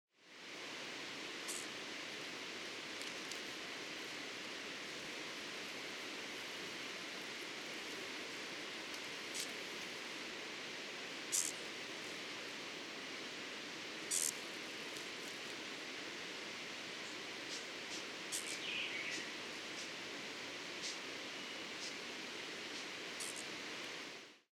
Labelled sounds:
White-throated Mountaingem (Lampornis castaneoventris)
- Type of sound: call
- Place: Cabañas los Quetzales, Panama
- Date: 2015-03-02 15:00